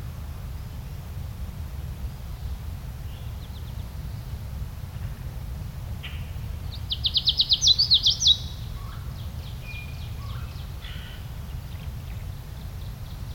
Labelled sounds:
Common Yellowthroat (Geothlypis trichas)